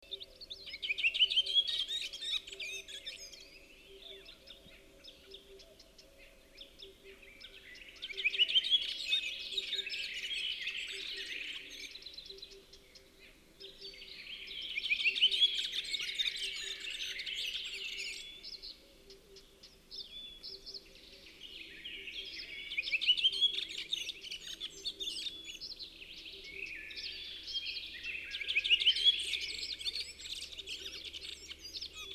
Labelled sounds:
Redwing (Turdus iliacus)
- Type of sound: song
- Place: Syktyvdinsky District, Komi, Russian Federation
- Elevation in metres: 110
- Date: 2002-06-14 03:00